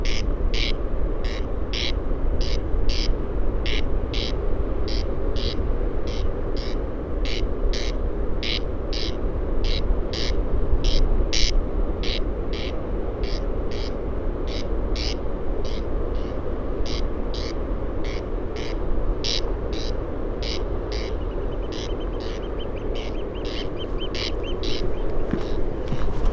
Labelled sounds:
Corn Crake (Crex crex)
- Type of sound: call
- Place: Tory Island, County Donegal, County Donegal, Ireland
- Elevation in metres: 10
- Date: 2021-06-06 13:00